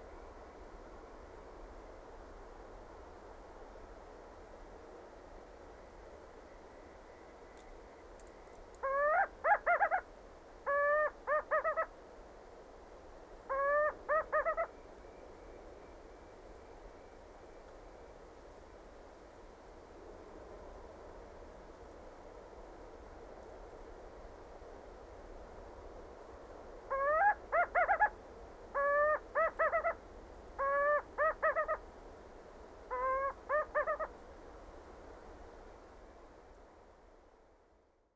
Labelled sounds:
Common Diving Petrel (Pelecanoides urinatrix)